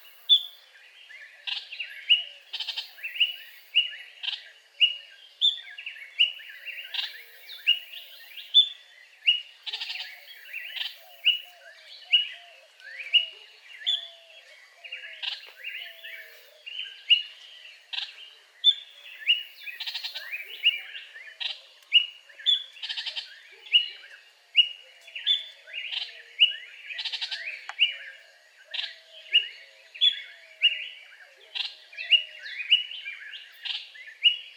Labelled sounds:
Streak-backed Oriole (Icterus pustulatus)
- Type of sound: dawn song